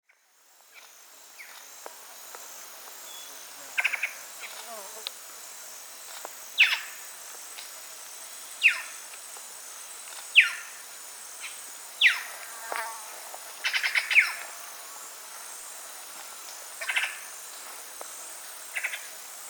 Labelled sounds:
Azure-naped Jay (Cyanocorax heilprini)
- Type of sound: canto
- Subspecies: hafferi
- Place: Linha C-30, Brazil
- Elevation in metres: 100
- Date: 2018-08-04 18:10